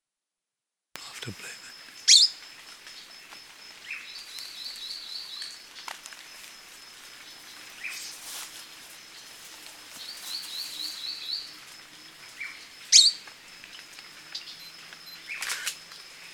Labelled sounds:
Restinga Tyrannulet (Phylloscartes kronei)
- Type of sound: call